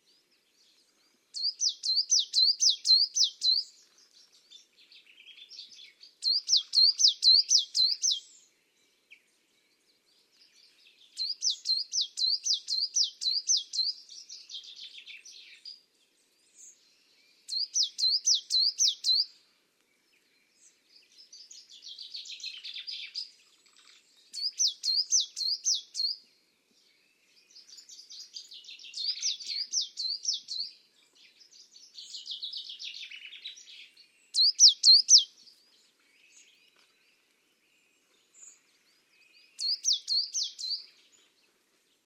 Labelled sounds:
Coal Tit (Periparus ater)
- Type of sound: song